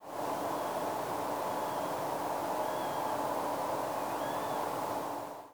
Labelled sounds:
Little Grebe (Tachybaptus ruficollis)
- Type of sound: nocturnal flight call
- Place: Monument A Georges Brugmann (near Jette), Bruxelles, Belgium
- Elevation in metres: 40
- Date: 2019-10-22 04:46
- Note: NFC recording Editing: amplify +20 db